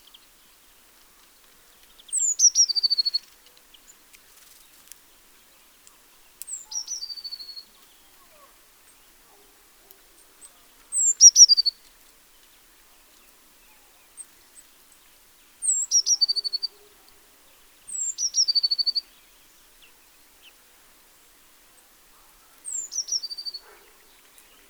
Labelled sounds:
Eurasian Blue Tit (Cyanistes caeruleus)
- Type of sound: song